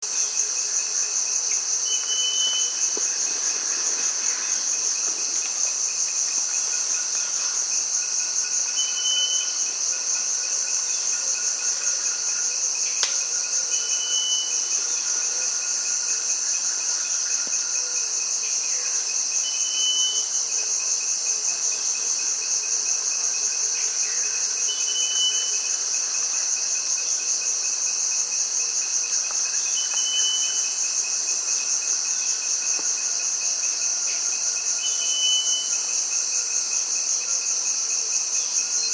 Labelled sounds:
Blackcap Illadopsis (Illadopsis cleaveri)
- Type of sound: song
- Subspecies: cleaveri
- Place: Atewa Range, Ghana
- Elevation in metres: 800
- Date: 2013-03-09